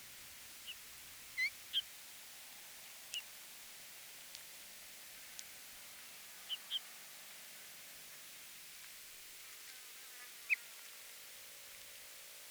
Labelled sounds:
Bar-tailed Lark (Ammomanes cinctura)
- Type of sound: call